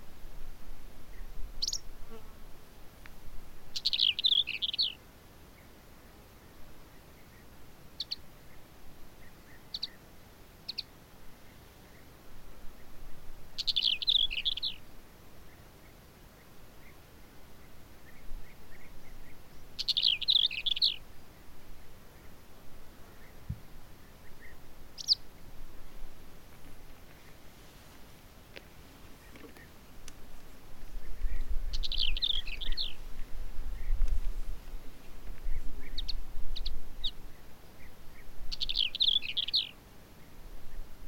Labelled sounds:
Western Black-eared Wheatear (Oenanthe hispanica)
- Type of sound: song